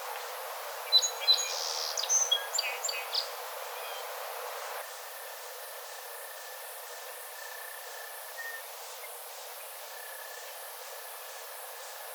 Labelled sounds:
Song Sparrow (Melospiza melodia)
- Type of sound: song